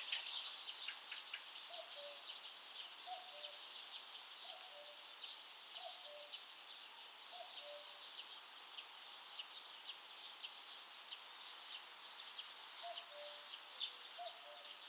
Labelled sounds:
Eurasian Tree Sparrow (Passer montanus)